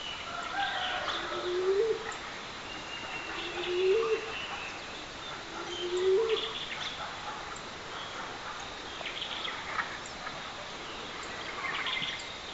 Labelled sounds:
Malagasy Turtle Dove (Nesoenas picturatus)
- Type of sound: song